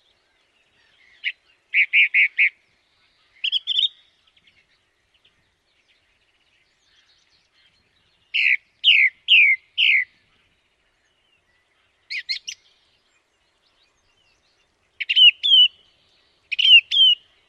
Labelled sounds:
Song Thrush (Turdus philomelos)
- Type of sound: song